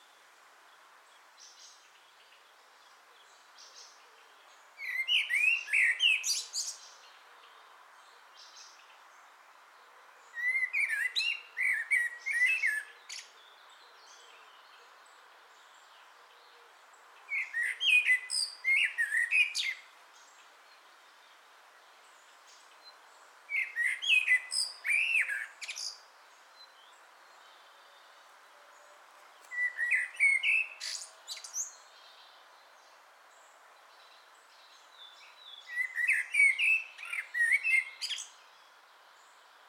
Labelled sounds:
Common Blackbird (Turdus merula)
- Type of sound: song